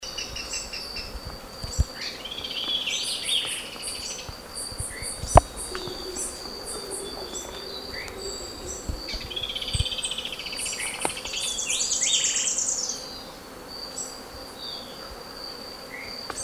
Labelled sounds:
Trilling Gnatwren (Ramphocaenus melanurus)
- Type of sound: call, song
- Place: El Caucho Biological Station, Tumbes, Peru
- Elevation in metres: 360
- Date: 2009-06-08 09:00
- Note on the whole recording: Natural vocalizations from a bird about 8-9m up in midstory of semi-deciduous forest. Not seen at time of recording, but pair was collected afterwards (LSUMZ, CORBIDI)